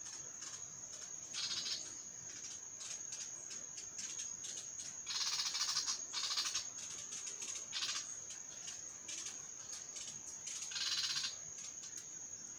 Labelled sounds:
Bay Wren (Cantorchilus nigricapillus)
- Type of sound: call